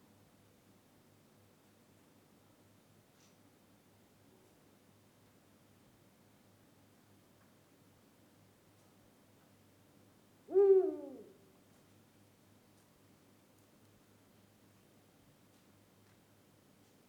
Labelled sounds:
Eurasian Eagle-Owl (Bubo bubo)
- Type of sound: song